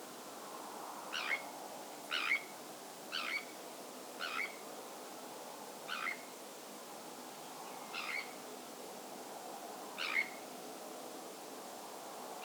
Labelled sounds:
Sandwich Tern (Thalasseus sandvicensis)